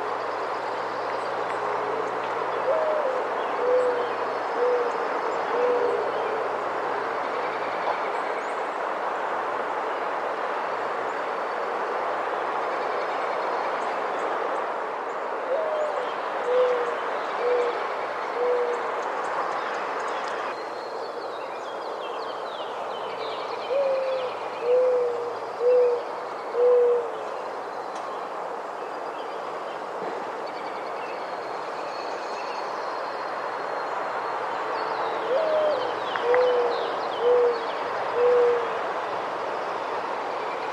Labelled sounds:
Mourning Dove (Zenaida macroura)
- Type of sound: call